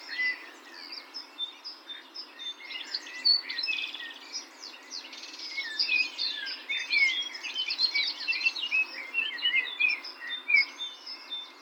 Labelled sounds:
European Goldfinch (Carduelis carduelis)